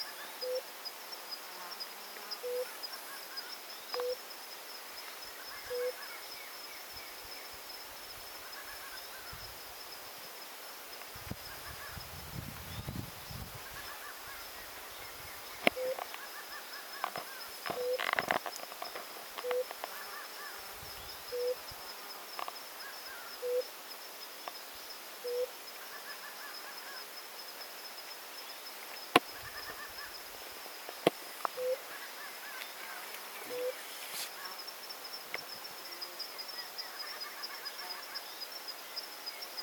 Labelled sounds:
Blue Ground Dove (Claravis pretiosa)
- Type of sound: call